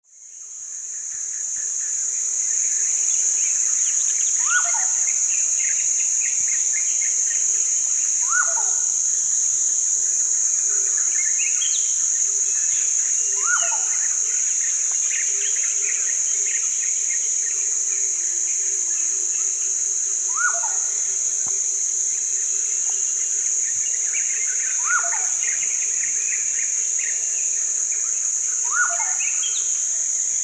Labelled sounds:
Western Oriole (Oriolus brachyrynchus)
- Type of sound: song
- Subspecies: laetior
- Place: Pump house Trail, Nr. Forest Station, Kakamega, Kenya
- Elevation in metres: 1600
- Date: 2017-12-04 09:00